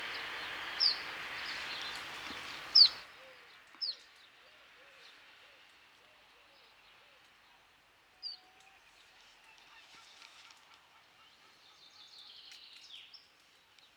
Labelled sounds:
Iberian Chiffchaff (Phylloscopus ibericus)
- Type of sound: call
- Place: Arrondissement de Montpellier (near Sète), Hérault, Occitanie, France
- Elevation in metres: 50
- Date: 2023-04-23 08:00